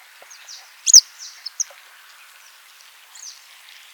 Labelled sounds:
Western Yellow Wagtail (Motacilla flava)
- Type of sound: flight call
- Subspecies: flava
- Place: Hyères, Var, Provence-Alpes-Côte d'Azur, France
- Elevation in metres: 0
- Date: 2017-04-26 18:30